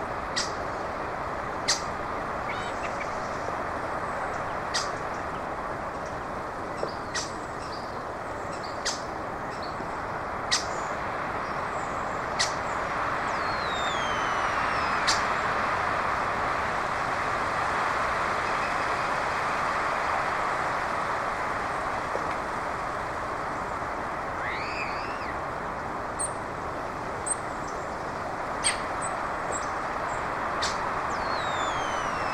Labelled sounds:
Common Starling (Sturnus vulgaris)
- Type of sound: song